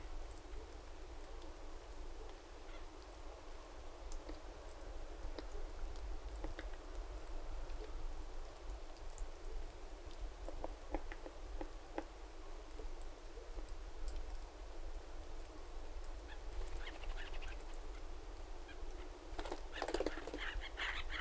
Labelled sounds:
Great Spotted Woodpecker (Dendrocopos major)